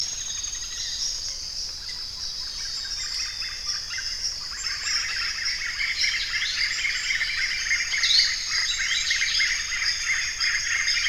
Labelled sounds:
White-fronted Nunbird (Monasa morphoeus)